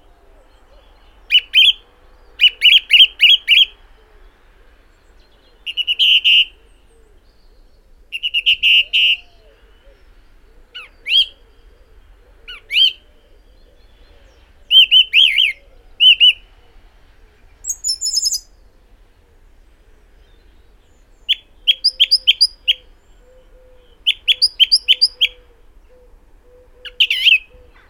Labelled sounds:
Song Thrush (Turdus philomelos)
- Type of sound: song